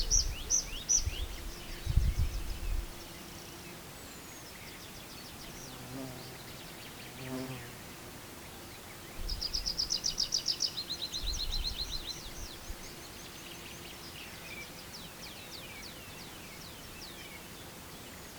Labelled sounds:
Tree Pipit (Anthus trivialis)
- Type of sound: song